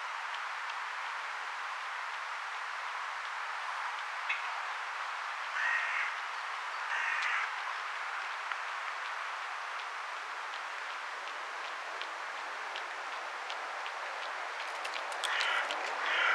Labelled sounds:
Carrion Crow (Corvus corone)
- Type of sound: call